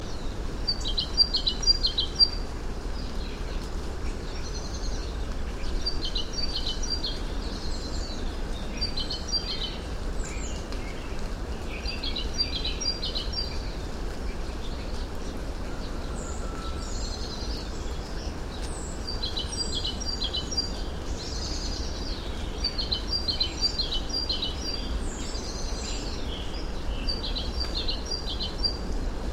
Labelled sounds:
Great Tit (Parus major)
- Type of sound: song
- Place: F44 - LA-CHAPELLE-SUR-ERDRE, La Grimaudiere, France
- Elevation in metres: 10
- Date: 2016-01-04 08:00